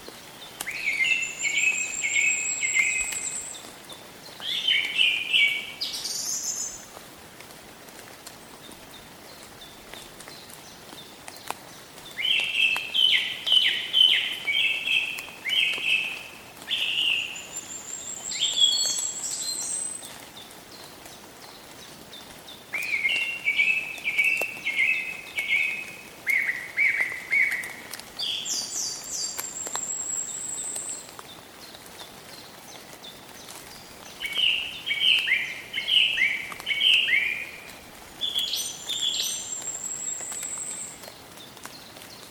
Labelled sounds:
Common Firecrest (Regulus ignicapilla)
- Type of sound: song